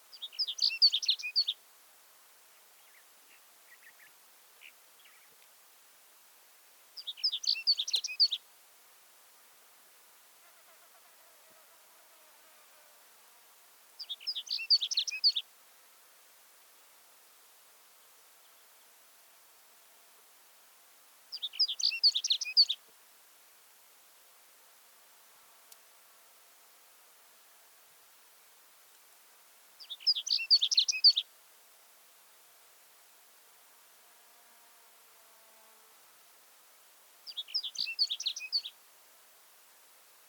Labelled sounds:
Bell's Sparrow (Artemisiospiza belli)
- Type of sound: song